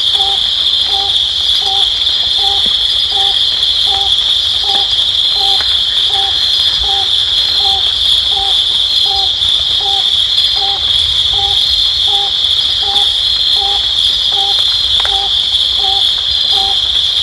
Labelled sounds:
Makira Owl (Athene roseoaxillaris)
- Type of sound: song